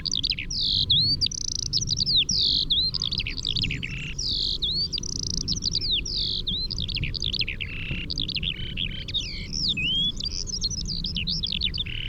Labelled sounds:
Eurasian Skylark (Alauda arvensis)
- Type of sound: song